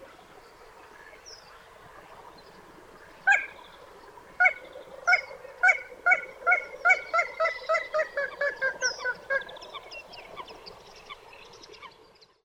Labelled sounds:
Little Crake (Zapornia parva)
- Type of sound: song